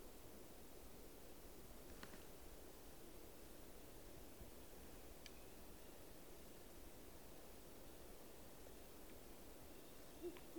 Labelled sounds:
Great Horned Owl (Bubo virginianus)
- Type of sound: song